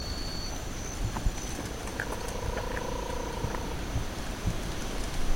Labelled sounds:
West Peruvian Screech Owl (Megascops roboratus)
- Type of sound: song
- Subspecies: pacificus
- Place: Reserva Jorupe, near entrance, Macara, Loja, Ecuador
- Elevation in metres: 550
- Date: 2020-02-07 19:23